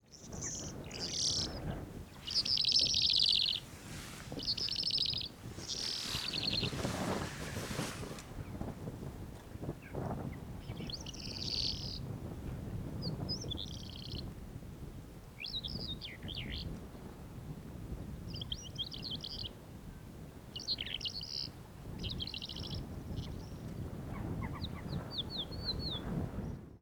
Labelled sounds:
Calandra Lark (Melanocorypha calandra)
- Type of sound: flight call, song
- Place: Vale Gonçalinho, Castro Verde, Beja, Portugal
- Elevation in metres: 190
- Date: 2023-02-25 16:56